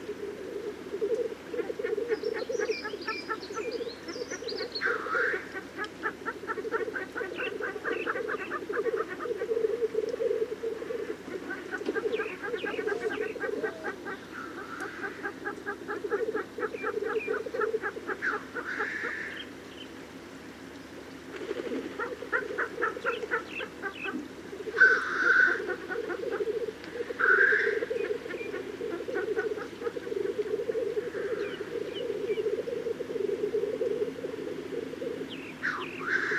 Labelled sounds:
Black Grouse (Lyrurus tetrix)